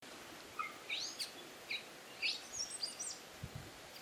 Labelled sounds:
Palm Tanager (Thraupis palmarum)
- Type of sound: call, song
- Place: Porto Franco, Maranhão Ecopousada Brasil, Brazil
- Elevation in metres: 280
- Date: 2022-12-02 8:55